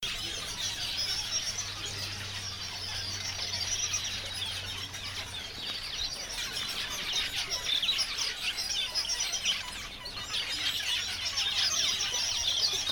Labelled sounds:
Lesser Masked Weaver (Ploceus intermedius)
- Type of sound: song
- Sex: female, male
- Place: Satao Elarai, Kajiado County, Kenya
- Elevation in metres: 1500
- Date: 2017-12-24 07:30
- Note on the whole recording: Over 30 birds nesting over water